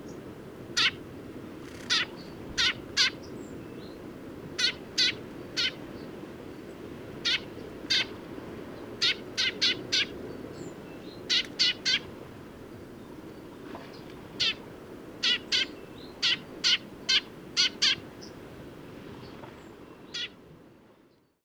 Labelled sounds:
Eurasian Tree Sparrow (Passer montanus)
- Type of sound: call